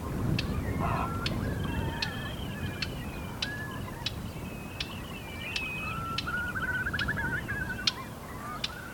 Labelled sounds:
Clamorous Reed Warbler (Acrocephalus stentoreus)
- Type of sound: call
- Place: Muscat, Muscat Governorate, Oman
- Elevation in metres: 40
- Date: 2019-11-11 00:00